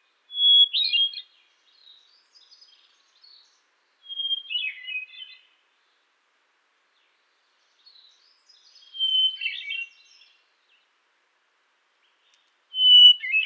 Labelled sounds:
Hermit Thrush (Catharus guttatus)
- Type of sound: song